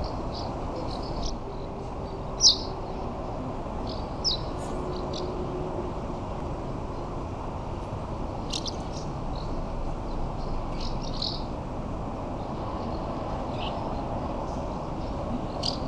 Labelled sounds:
Common House Martin (Delichon urbicum)
- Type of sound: call